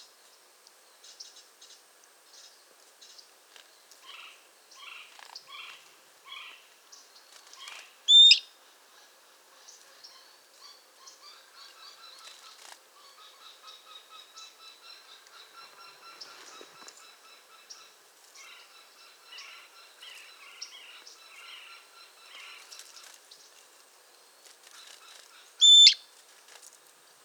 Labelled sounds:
Northern Beardless Tyrannulet (Camptostoma imberbe)
- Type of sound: call